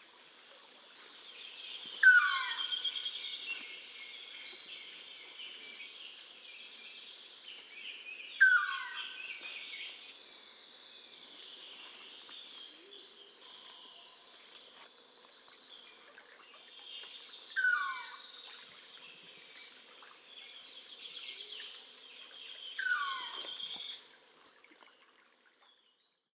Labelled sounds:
Red-breasted Coua (Coua serriana)
- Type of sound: song